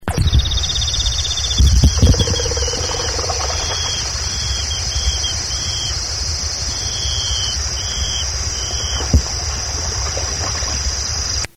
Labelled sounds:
Ocellated Crake (Micropygia schomburgkii)
- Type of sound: call, song
- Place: Tapira, Minas Gerais State, Brazil
- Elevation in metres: 1100
- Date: 2006-07-28 16:30